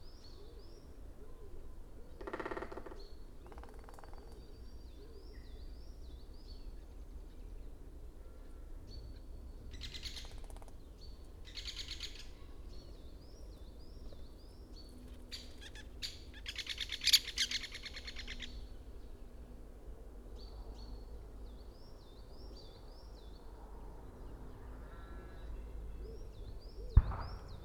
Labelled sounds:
Great Spotted Woodpecker (Dendrocopos major)
- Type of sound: call, drumming
- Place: Ryedale District (near West Heslerton), North Yorkshire, England, United Kingdom
- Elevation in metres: 170
- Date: 2015-04-10 07:36
- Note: Great spotted woodpecker calls ... not filtered ... parabolic ... three birds in constant motion in the canopy ... don't know if this was display or or a territory dispute